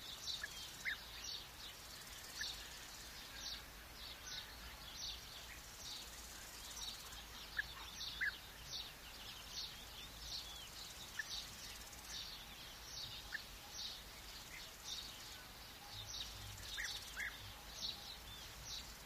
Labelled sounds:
European Bee-eater (Merops apiaster)